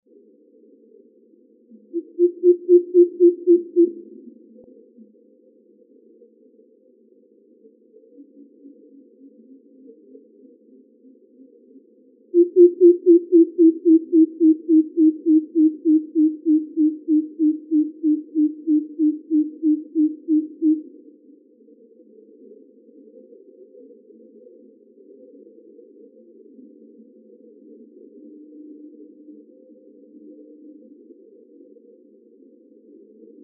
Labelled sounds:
Greater Coucal (Centropus sinensis)
- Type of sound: song
- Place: Shenzhen, Guangdong, China
- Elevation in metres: 130
- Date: 2020-03-14 10:00